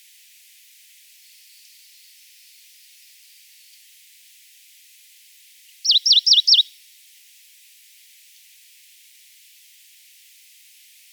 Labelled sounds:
Dusky Warbler (Phylloscopus fuscatus)
- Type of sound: song